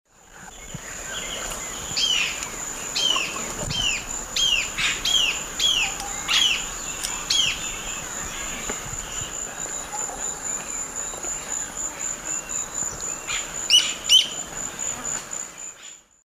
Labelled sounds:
White-eared Jacamar (Galbalcyrhynchus leucotis)
- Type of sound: call
- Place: Orellana: 'Yuturi Lodge', s-bank Río Napo, Ecuador
- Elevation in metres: 220